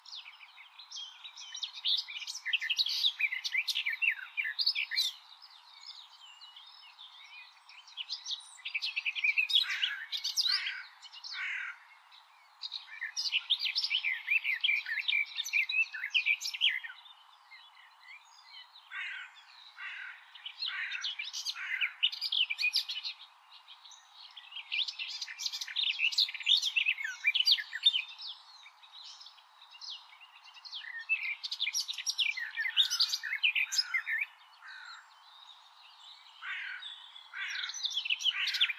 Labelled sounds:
Garden Warbler (Sylvia borin)
- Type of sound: song
- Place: Dahme-Spreewald (near Heidesee), Brandenburg, Germany
- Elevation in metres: 40
- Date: 2021-05-13 06:09